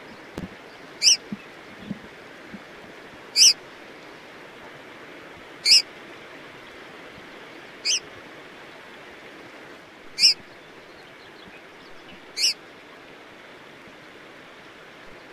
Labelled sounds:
Red-mantled Rosefinch (Carpodacus rhodochlamys)